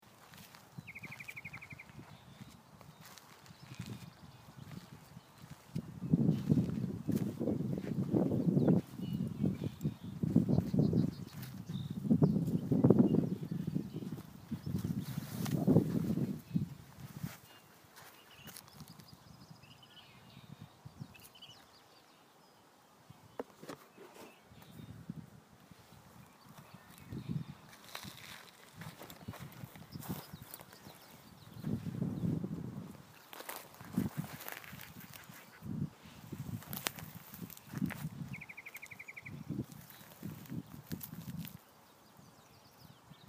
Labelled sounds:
Yellow-breasted Chat (Icteria virens)
- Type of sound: song
- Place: San Diego, San Diego County, California, United States
- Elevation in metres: 100
- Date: 2016-04-30 16:43